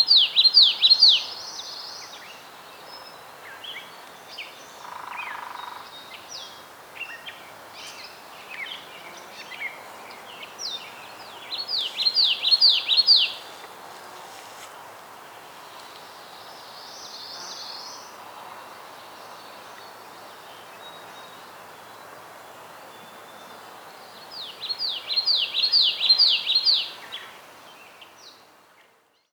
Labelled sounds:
Common Yellowthroat (Geothlypis trichas)
- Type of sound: song